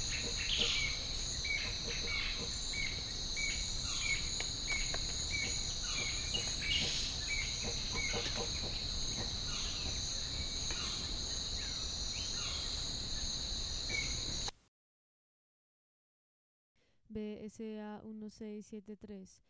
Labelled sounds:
Cinereous Antshrike (Thamnomanes caesius)